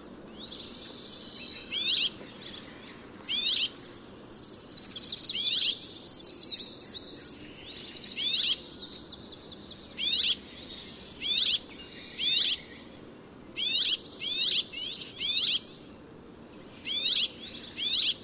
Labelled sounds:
Rock Sparrow (Petronia petronia)
- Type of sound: song